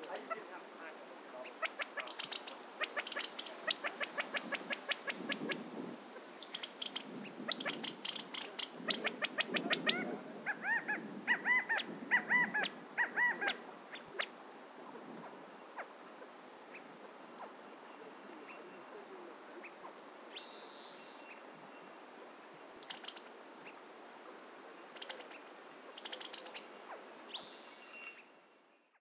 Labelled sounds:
California Quail (Callipepla californica)